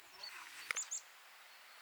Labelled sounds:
Meadow Pipit (Anthus pratensis)
- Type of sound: flight call
- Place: Gänsbrunnen, Thal District, Canton of Solothurn, Switzerland
- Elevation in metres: 950
- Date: 2015-10-10 12:00